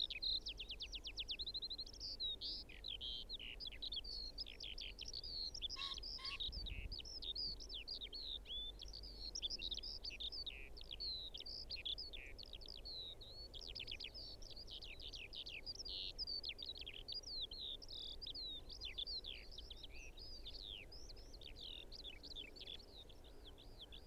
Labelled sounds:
Eurasian Skylark (Alauda arvensis)
- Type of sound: song